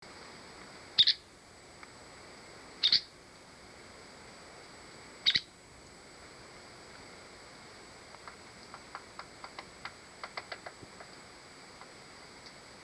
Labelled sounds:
White-spotted Woodpecker (Veniliornis spilogaster)
- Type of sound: call
- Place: Cerrito Alegre - Pelotas, Rio Grande do Sul, Brazil
- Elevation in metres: 100
- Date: 2007-08-11 13:16